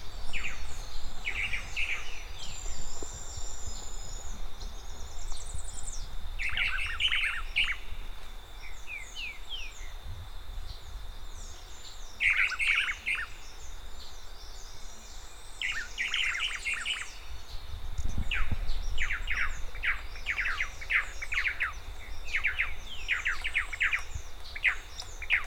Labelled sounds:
Blue Manakin (Chiroxiphia caudata)
- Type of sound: song